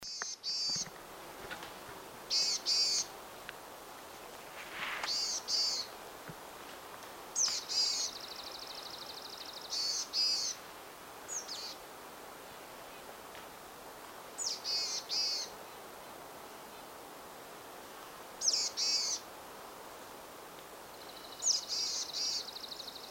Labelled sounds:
Boreal Chickadee (Poecile hudsonicus)
- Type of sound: call
- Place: Siyeh Pass Trail GNP, Glacier County, Montana, United States
- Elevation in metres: 1900
- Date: 2017-07-09 12:11